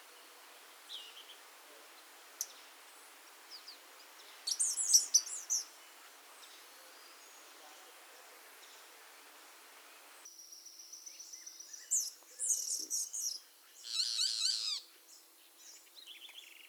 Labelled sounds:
Variegated Flycatcher (Empidonomus varius)
- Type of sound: call